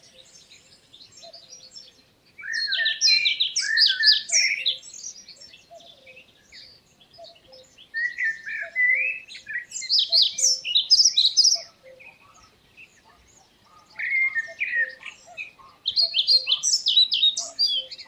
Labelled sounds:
European Pied Flycatcher (Ficedula hypoleuca)
- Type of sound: song